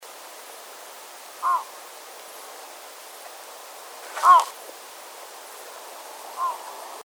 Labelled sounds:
Eurasian Bittern (Botaurus stellaris)
- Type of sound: flight call
- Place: Mokrzyca Wielka, Western Pomerania, Poland
- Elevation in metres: 0
- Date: 2021-08-03 21:00